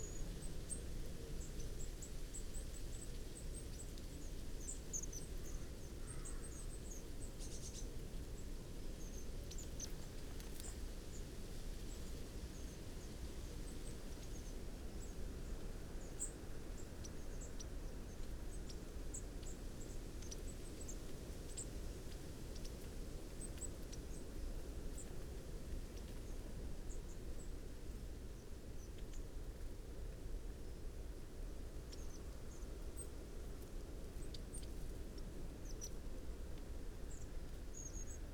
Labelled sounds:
Long-tailed Tit (Aegithalos caudatus)
- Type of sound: call, flight call
- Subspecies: rosaceus
- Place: Ryedale District, (near Helperthorpe), North Yorkshire, England, United Kingdom
- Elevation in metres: 80
- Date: 2019-08-30 07:33
- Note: Long-tailed tit call ... not filtered ... parabolic ... background noise ... family party